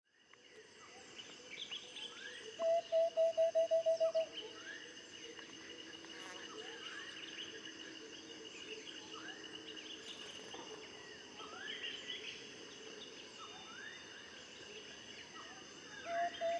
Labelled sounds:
Yellow-spotted Barbet (Buccanodon duchaillui)
- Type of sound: song
- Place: Kakum NP, Ghana
- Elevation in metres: 140
- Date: 2017-11-04 08:25